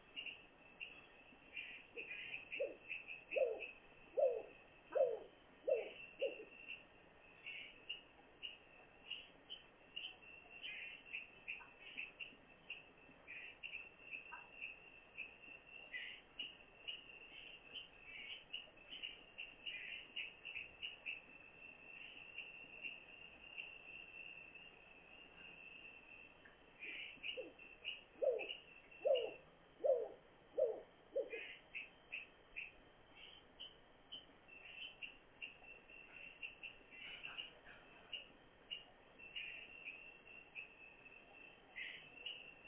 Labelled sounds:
Mottled Owl (Strix virgata)
- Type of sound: song